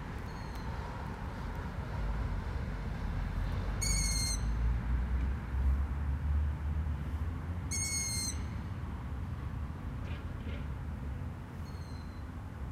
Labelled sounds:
Long-eared Owl (Asio otus)
- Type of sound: begging call